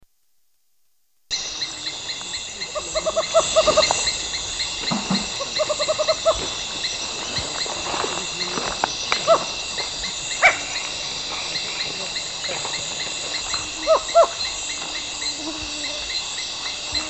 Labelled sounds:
Tropical Screech Owl (Megascops choliba)
- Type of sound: call, song
- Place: Manu Wildlife Centre, Madre de Dios, Peru
- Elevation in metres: 310